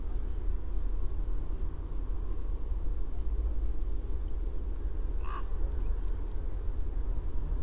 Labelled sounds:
Northern Raven (Corvus corax)
- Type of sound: call
- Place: Coddstown, Wexford, County Wexford, Ireland
- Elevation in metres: 0
- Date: 2023-11-24 16:00